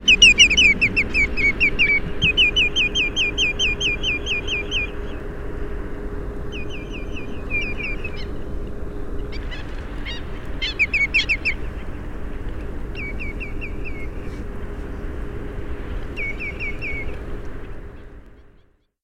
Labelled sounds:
Common Greenshank (Tringa nebularia)
- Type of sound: alarm call, flight call
- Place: Chiaro di Montalto, Nogara, Verona, Veneto, Italy
- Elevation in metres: 10
- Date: 2012-04-07 09:00